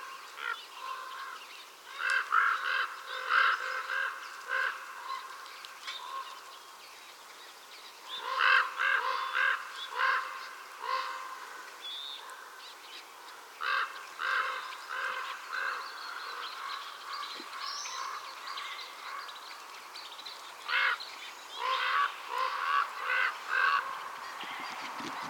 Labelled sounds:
Northern Raven (Corvus corax)
- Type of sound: call